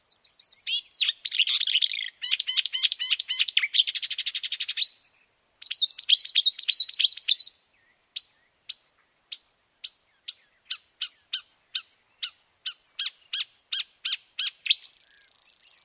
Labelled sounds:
Marsh Warbler (Acrocephalus palustris)